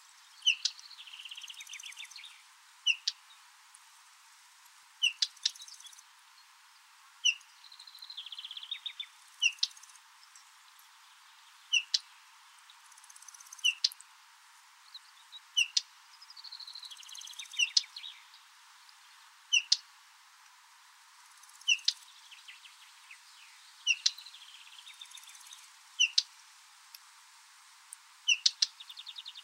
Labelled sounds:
Whinchat (Saxicola rubetra)
- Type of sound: call